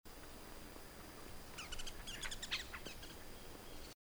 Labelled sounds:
Rufous-crowned Sparrow (Aimophila ruficeps)
- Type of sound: interaction calls
- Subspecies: ruficeps
- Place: United States Pinnacles National Park, San Benito, California, United States
- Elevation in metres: 300
- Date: 2010-08-08 09:31